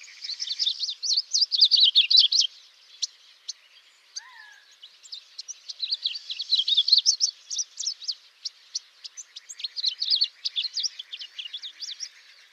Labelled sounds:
Audubon's Warbler (Setophaga auduboni)